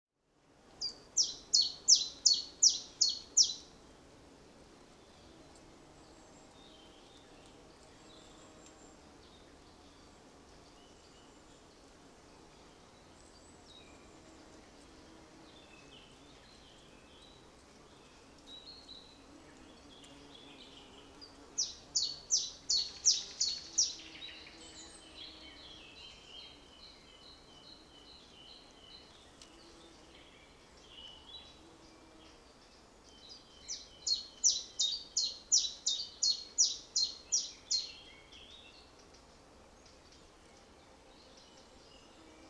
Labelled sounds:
Common Chiffchaff (Phylloscopus collybita)
- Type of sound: song
- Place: Nébias, Aude, Occitanie, France
- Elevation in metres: 700
- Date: 2023-04-09 11:40